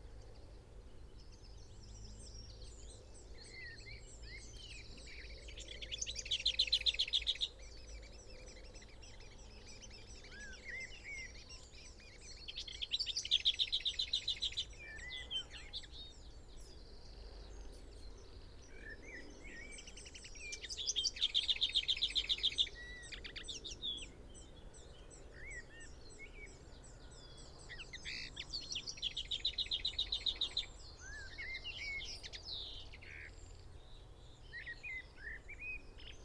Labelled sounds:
Lesser Whitethroat (Curruca curruca)
- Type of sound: song